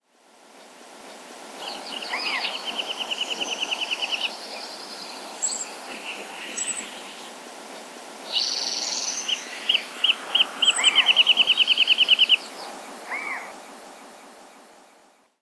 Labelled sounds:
Wrentit (Chamaea fasciata)
- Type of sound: song
- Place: San Mateo, San Mateo County, California, United States
- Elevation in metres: 100
- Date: 1995-05-21